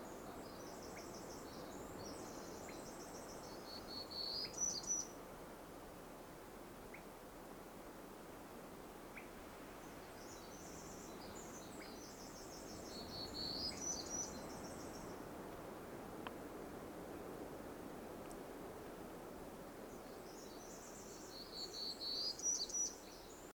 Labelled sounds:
Townsend's Warbler (Setophaga townsendi)
- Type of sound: song